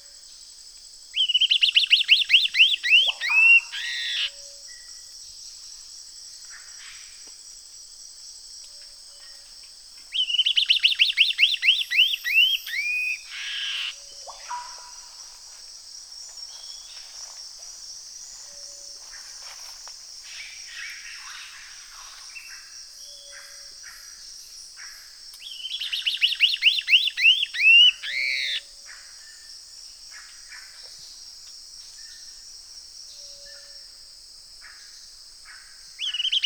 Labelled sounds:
Lunulated Antbird (Oneillornis lunulatus)
- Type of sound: song